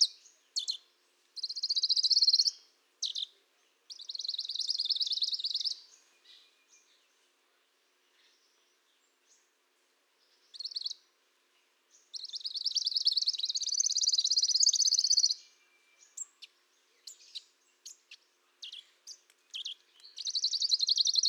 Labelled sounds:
Emei Leaf Warbler (Phylloscopus emeiensis)